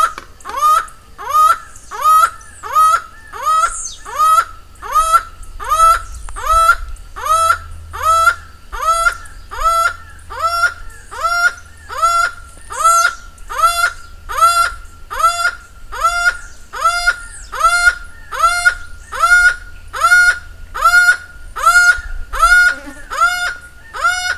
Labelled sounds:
Laughing Falcon (Herpetotheres cachinnans)
- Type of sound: song